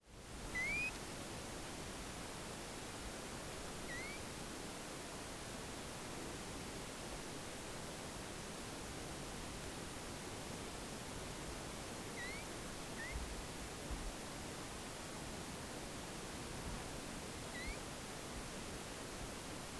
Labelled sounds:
Bar-tailed Lark (Ammomanes cinctura)
- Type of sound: call
- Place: Guetar, Gafsa, Tunisia
- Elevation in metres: 190
- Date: 2016-02-19 10:45